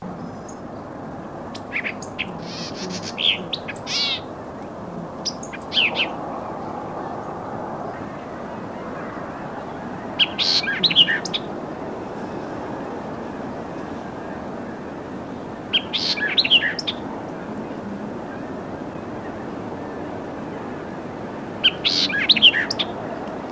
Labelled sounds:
White-eyed Vireo (Vireo griseus)
- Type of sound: song
- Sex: male
- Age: adult
- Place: Brownsville, Cameron County, Texas, United States
- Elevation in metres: 0
- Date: 1999-04-11 14:00
- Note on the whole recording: At beginning of recording, there is type-B song and also at the end of the recording is type B